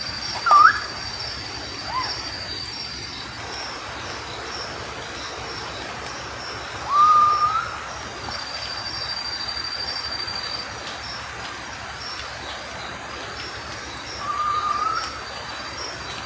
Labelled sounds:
Short-tailed Nighthawk (Lurocalis semitorquatus)
- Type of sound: call, song
- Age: adult
- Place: Taquaral de Goiás, Taquaral de Goiás, Goiás, Brazil
- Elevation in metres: 750
- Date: 2021-12-17 5:15